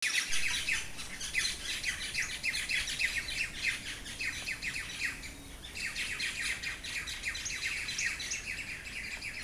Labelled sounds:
Masked Laughingthrush (Pterorhinus perspicillatus)
- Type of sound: call
- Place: Xiamen, Fujian, China
- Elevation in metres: 150
- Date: 2023-04-27 14:45
- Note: a flock of birds